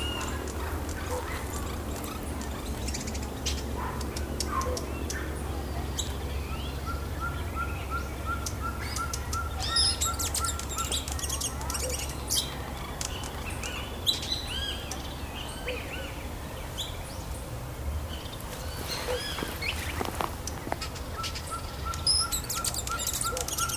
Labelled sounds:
Cinnamon Hummingbird (Amazilia rutila)